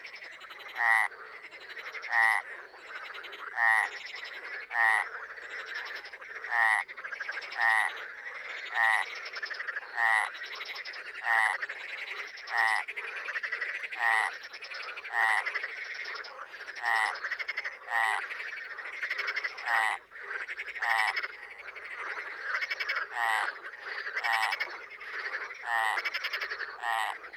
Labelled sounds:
Mediterranean Tree Frog (Hyla meridionalis)
- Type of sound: advertisement call